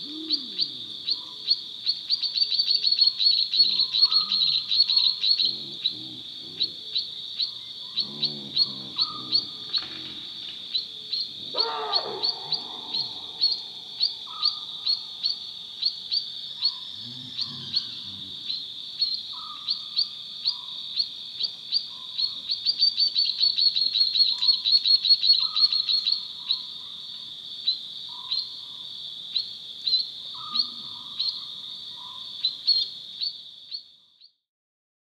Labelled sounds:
Three-banded Plover (Charadrius tricollaris)
- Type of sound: call